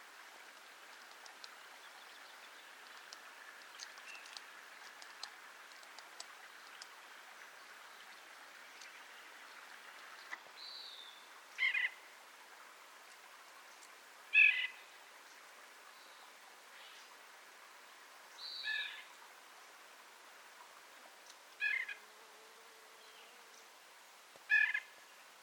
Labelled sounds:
White-breasted Nuthatch (Sitta carolinensis)
- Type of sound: call